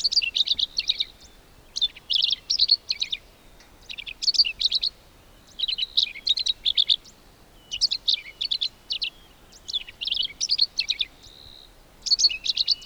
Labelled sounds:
Melodious Lark (Mirafra cheniana)